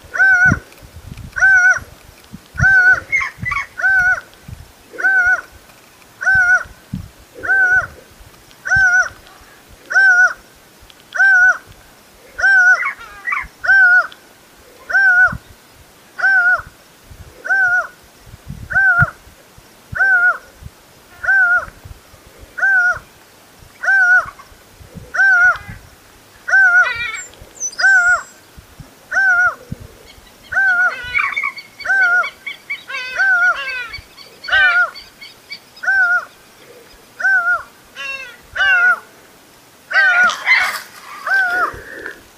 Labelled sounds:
Laughing Falcon (Herpetotheres cachinnans)
- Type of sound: song
- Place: Santa Rita do Novo Destino, Goiás, Chácara Jayrson, Brazil
- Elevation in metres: 500
- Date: 2018-12-27 7:51